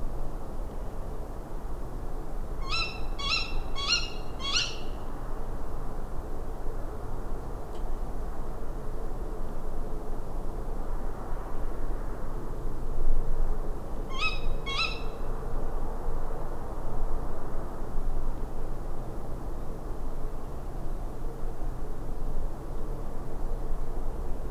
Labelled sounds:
Tawny Owl (Strix aluco)
- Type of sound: call